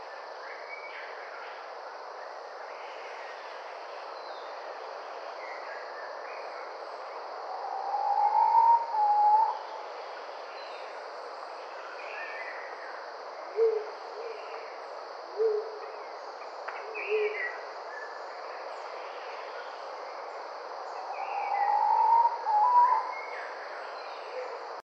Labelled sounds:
Philippine Pitta (Erythropitta erythrogaster)
- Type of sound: song